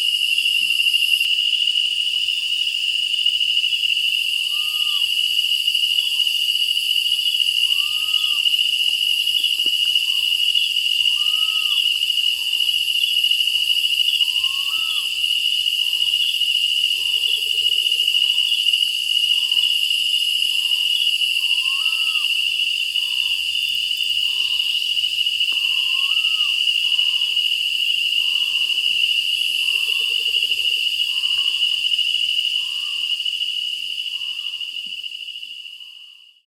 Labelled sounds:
Akun Eagle-Owl (Bubo leucostictus)
- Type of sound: song